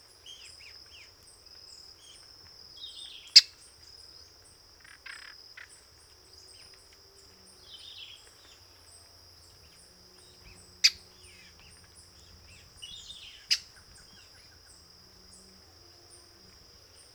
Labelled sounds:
Slaty Spinetail (Synallaxis brachyura)